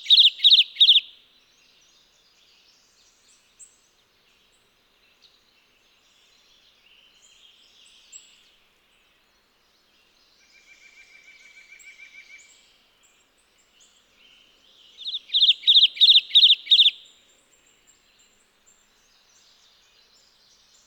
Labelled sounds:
Kentucky Warbler (Geothlypis formosa)
- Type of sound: song